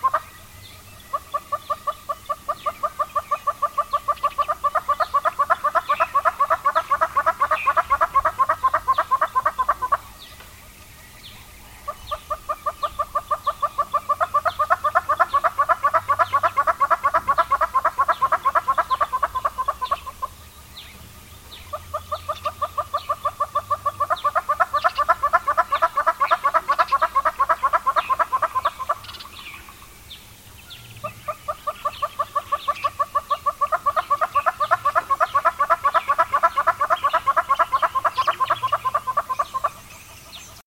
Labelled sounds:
Southern Yellow-billed Hornbill (Tockus leucomelas)
- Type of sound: call